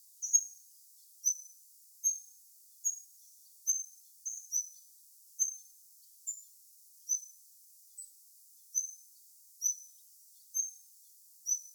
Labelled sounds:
Blue-throated Mountaingem (Lampornis clemenciae)
- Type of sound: song
- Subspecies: clemenciae
- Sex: male
- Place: Mx, Distrito Federal, Lomas de Bezares, Calle Colina, Mexico
- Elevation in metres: 2400
- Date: 2020-07-12 07:30